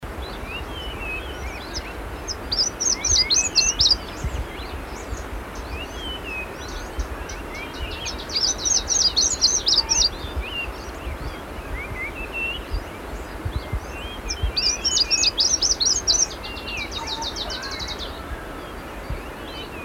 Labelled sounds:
Slate-throated Whitestart (Myioborus miniatus)
- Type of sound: song
- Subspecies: ballux
- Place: Azuay: upper Yunguilla Valley, Ecuador
- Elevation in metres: 1650
- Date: 2006-03-01 06:03